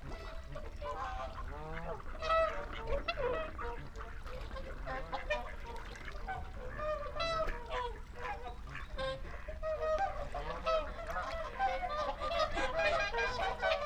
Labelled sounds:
Whooper Swan (Cygnus cygnus)